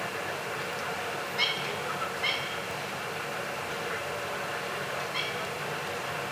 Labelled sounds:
Black-winged Stilt (Himantopus himantopus)
- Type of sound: nocturnal flight call
- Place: Montpellier, Hérault, Occitanie, France
- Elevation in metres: 40
- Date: 2022-05-22 00:17